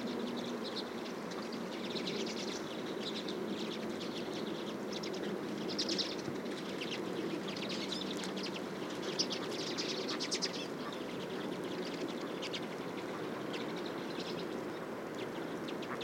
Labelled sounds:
Common Redpoll (Acanthis flammea)